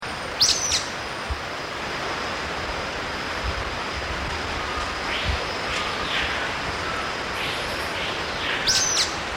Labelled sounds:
Sulphur-bellied Flycatcher (Myiodynastes luteiventris)
- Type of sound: call
- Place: Serranía Cuchilla, Pilón Lajas Biosphere Reserve, Beni, Bolivia
- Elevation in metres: 500
- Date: 1998-10-22 11:13
- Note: At 500 m